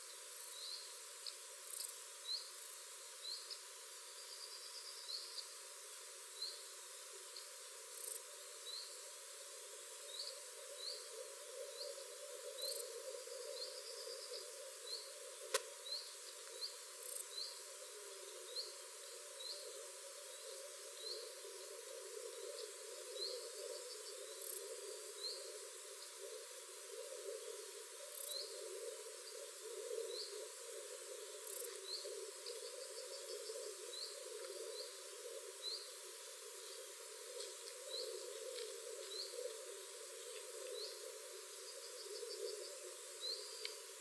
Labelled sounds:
Common Chiffchaff (Phylloscopus collybita)
- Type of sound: call